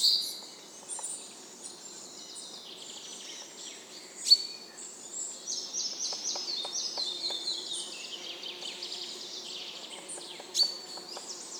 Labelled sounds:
Common Chaffinch (Fringilla coelebs)